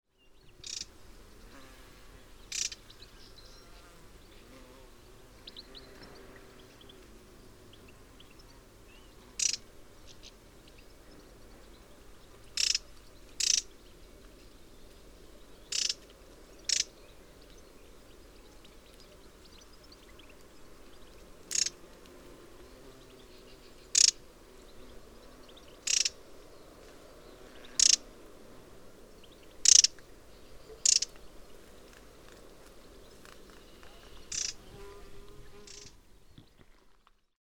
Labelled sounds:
Moltoni's Warbler (Curruca subalpina)
- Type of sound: call
- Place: Capraia (near Porto), Provincia di Livorno, Toscana, Italy
- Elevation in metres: 280
- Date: 2015-05-29 10:00
- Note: calls from a pair